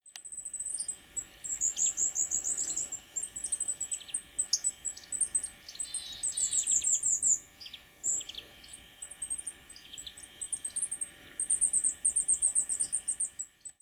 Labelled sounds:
Goldcrest (Regulus regulus)
- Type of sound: call
- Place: Frosta, Nord-Trøndelag, Norway
- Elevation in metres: 0
- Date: 2014-09-30 18:00